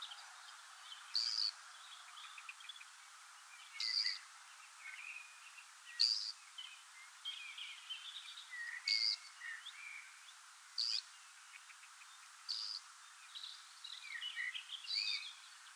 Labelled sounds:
Great Grey Shrike (Lanius excubitor)